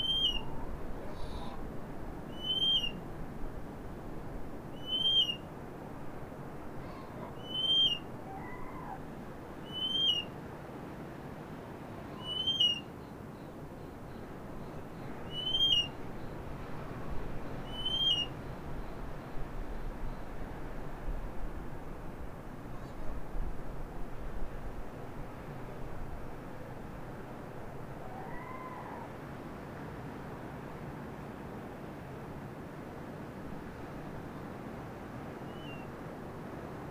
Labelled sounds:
Black-bellied Storm Petrel (Fregetta tropica)
- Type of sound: song